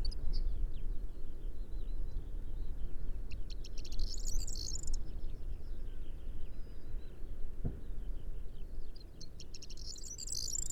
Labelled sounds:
Corn Bunting (Emberiza calandra)
- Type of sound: song